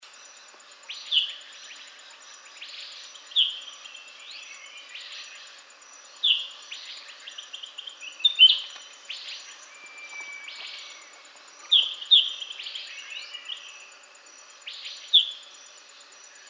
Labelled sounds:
Red-whiskered Bulbul (Pycnonotus jocosus)
- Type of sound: call
- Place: Idamalayer Dam Road, Idukki County, Kerala, India
- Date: 2017-04-10 8:00